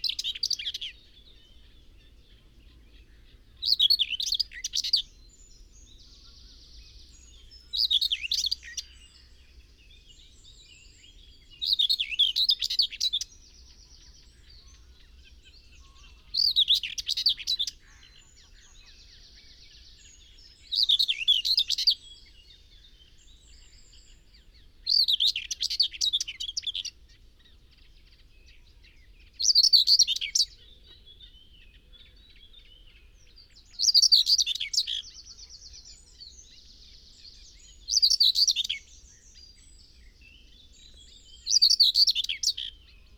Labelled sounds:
Common Whitethroat (Curruca communis)
- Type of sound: song